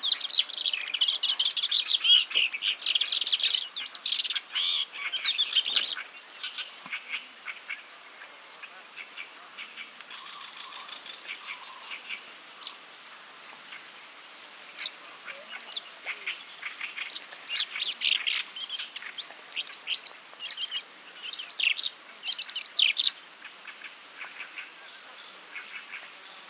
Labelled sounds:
Paddyfield Warbler (Acrocephalus agricola)
- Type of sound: song